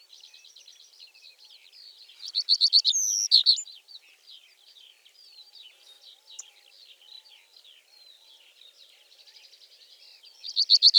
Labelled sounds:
Common Reed Bunting (Emberiza schoeniclus)
- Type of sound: song
- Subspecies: stresemanni
- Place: Gmina Hańsk (near Wojciechów), włodawski, lubelskie, Poland
- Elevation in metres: 160
- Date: 2019-03-20 09:00